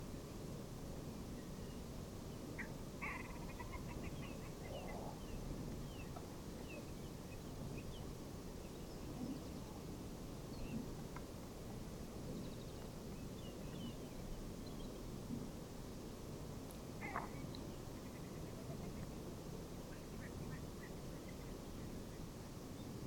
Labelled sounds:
Willow Ptarmigan (Lagopus lagopus)
- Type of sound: song
- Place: Ireland (near Ummera), Cork, County Cork, Ireland
- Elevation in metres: 340
- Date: 2021-04-26 21:00